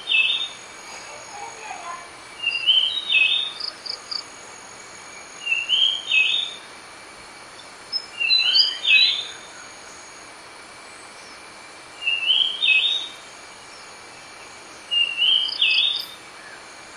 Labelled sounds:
White-chested Babbler (Pellorneum rostratum)